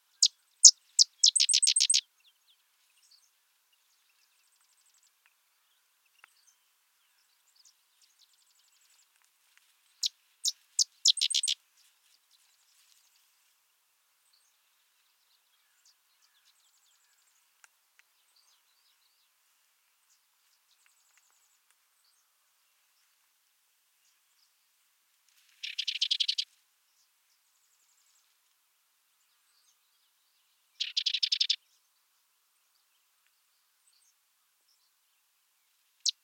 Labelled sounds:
Sedge Wren (Cistothorus stellaris)